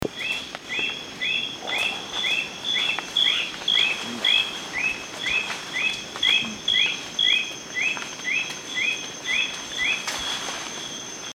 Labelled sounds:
Rusty-breasted Nunlet (Nonnula rubecula)
- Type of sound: song
- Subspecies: cineracea
- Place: Parque Nacional da Amazônia, Brazil
- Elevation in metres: 90
- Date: 2019-08-29 07:30